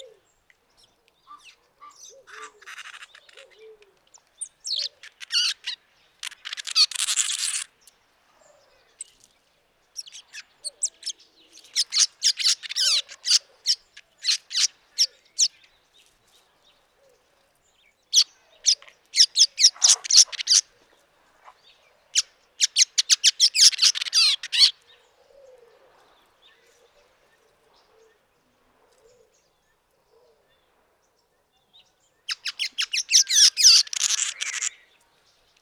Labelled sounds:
Village Weaver (Ploceus cucullatus)